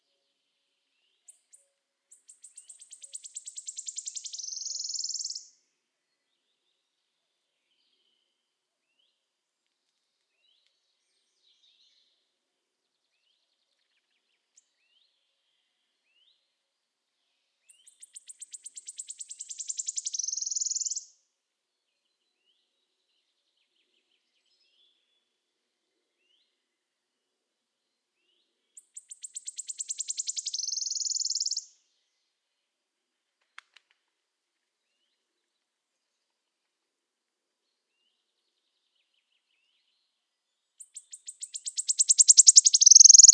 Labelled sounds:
Wood Warbler (Phylloscopus sibilatrix)
- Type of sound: song
- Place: Forêt Domaniale des Trois Pignons (near Arbonne-la-Forêt), Seine-et-Marne, Île-de-France, France
- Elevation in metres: 70
- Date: 2019-05-19 07:00